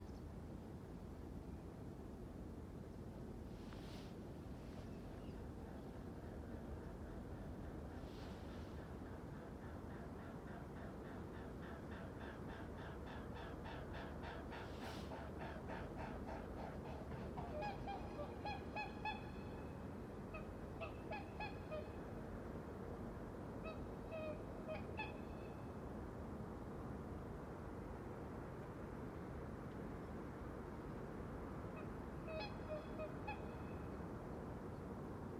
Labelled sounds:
Whooper Swan (Cygnus cygnus)
- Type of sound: song
- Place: Värmdö, Stockholm County, Sweden
- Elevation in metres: 0
- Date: 2021-09-26 08:22